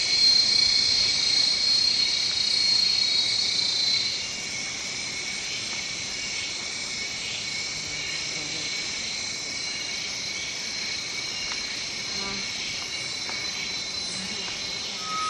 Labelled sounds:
Brazilian Tinamou (Crypturellus strigulosus)
- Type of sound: song